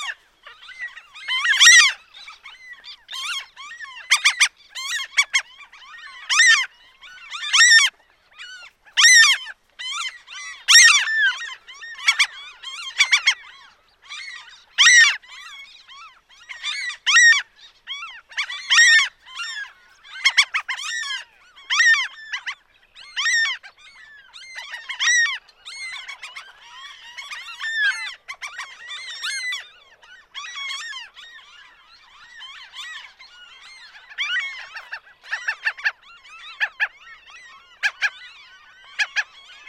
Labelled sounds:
Franklin's Gull (Leucophaeus pipixcan)
- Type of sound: call